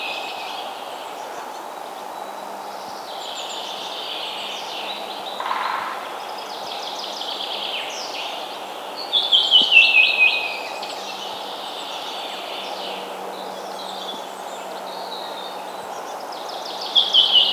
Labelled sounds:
Redwing (Turdus iliacus)
- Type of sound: song
- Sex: male
- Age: adult
- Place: Lesopark Shcholokovskiy Khutor (near Nizhnij Novgorod), Nizhny Novgorod Urban Okrug, Nizhegorodskaya oblast', Russian Federation
- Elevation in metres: 160
- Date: 2020-05-03 16:32